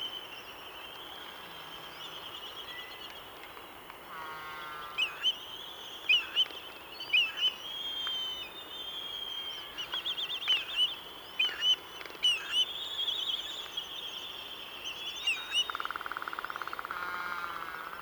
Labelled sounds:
Bristle-thighed Curlew (Numenius tahitiensis)
- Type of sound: call